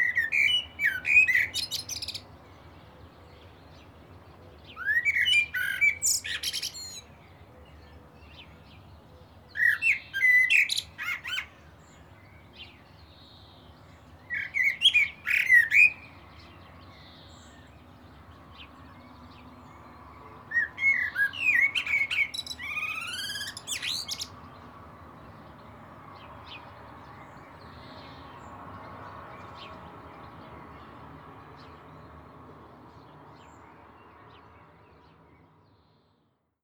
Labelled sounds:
Common Blackbird (Turdus merula)
- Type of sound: song